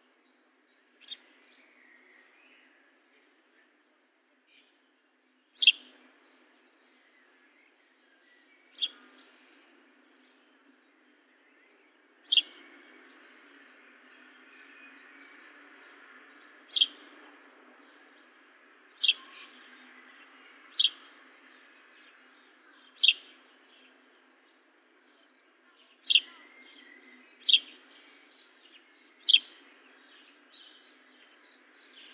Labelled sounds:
House Sparrow (Passer domesticus)